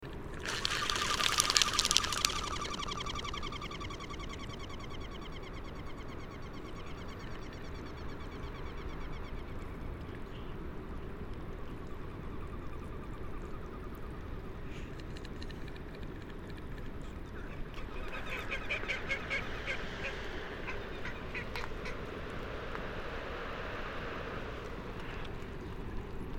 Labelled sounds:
Barrow's Goldeneye (Bucephala islandica)
- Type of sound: call
- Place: Hoodsport, Mason Co., Washington, United States
- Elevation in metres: 0
- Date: 2011-04-21 03:00
- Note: wing noise from a pair of birds taking off, then a few quiet calls from the female as the pair circled back around (at 18s)